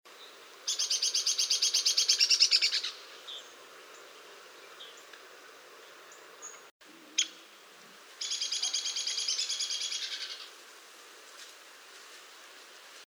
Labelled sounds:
Ladder-backed Woodpecker (Dryobates scalaris)
- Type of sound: call
- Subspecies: sinaloensis
- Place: Palo Injerto, Reserva Monte Mojino, Álamos, Sonora, Mexico
- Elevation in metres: 400
- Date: 2016-03-23 12:02
- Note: two rattles; interval altered at 0:07